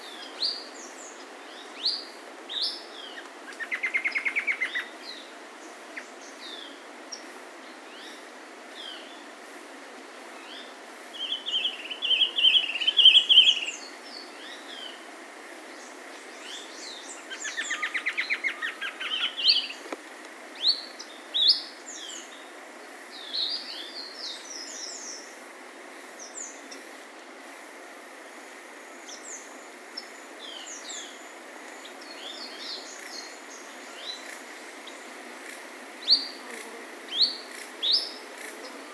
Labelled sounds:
Large-billed Antwren (Herpsilochmus longirostris)